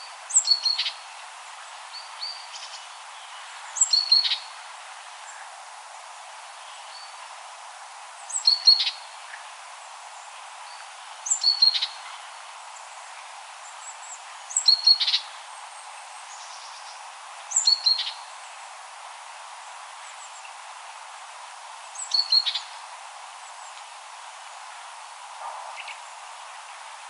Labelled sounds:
Great Tit (Parus major)
- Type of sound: call